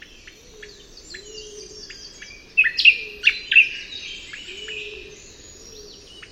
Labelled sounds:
Seram Honeyeater (Lichmera monticola)
- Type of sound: song
- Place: Seram Utara, Kabupaten Maluku Tengah, Maluku, Indonesia
- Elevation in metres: 2400
- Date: 2017-08-30 07:30